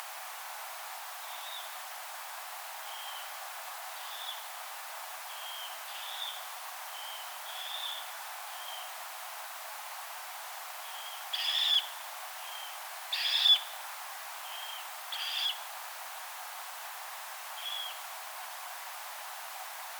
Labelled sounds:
Dunlin (Calidris alpina)
- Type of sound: nocturnal flight call
- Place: Pinneberg (near Helgoland), Schleswig-Holstein, Germany
- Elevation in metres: 40
- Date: 2023-10-10 02:00